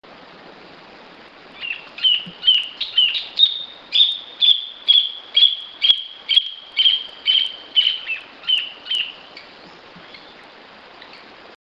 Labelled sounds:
Orange-breasted Thornbird (Phacellodomus ferrugineigula)
- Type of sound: call, song
- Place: Bairro do Jaceguava, São Paulo, SP, Brazil
- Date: 2008-08-15 09:10
- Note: A couple in response of playback